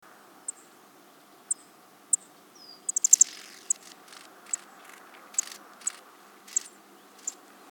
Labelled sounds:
Cirl Bunting (Emberiza cirlus)
- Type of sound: call
- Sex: female
- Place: Forêt Domaniale des Trois Pignons (near Arbonne-la-Forêt), Seine-et-Marne, Île-de-France, France
- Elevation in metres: 70
- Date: 2013-08-23 08:30
- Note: Short calls. On the ground and then fying away. Female